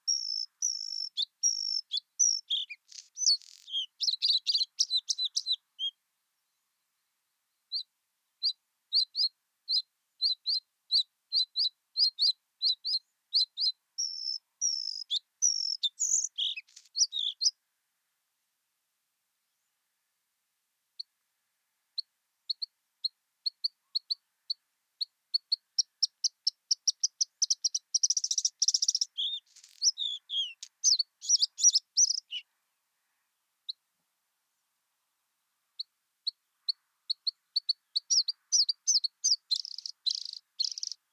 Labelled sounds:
Bluethroat (Luscinia svecica)
- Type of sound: song